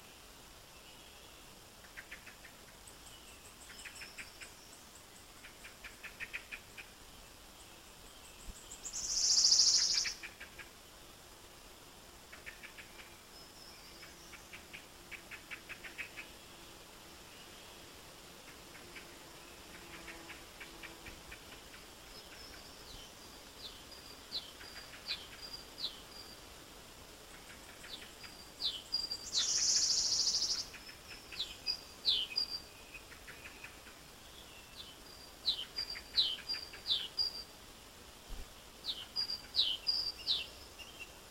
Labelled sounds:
Wood Warbler (Phylloscopus sibilatrix)